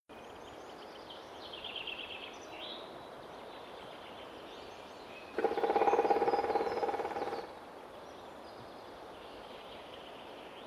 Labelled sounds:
Black Woodpecker (Dryocopus martius)
- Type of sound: drumming
- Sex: male
- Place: Elspeet, Nunspeet, Gelderland, Netherlands
- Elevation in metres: 40
- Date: 2015-05-29 07:00